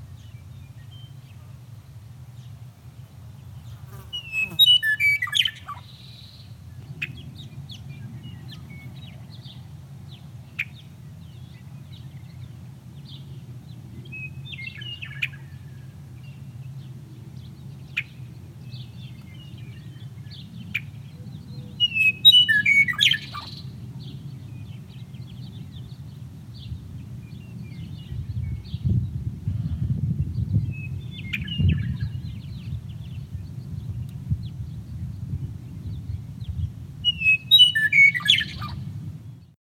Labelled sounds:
Western Meadowlark (Sturnella neglecta)
- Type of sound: song